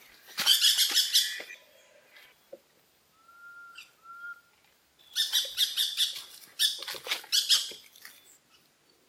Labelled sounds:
Santarem Parakeet (Pyrrhura amazonum)
- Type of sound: song
- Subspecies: snethlageae
- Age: adult
- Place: Sinop, Cascalheiras - Mato Grosso, Brazil
- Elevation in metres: 340
- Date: 2022-09-22 8:50
- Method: in the hand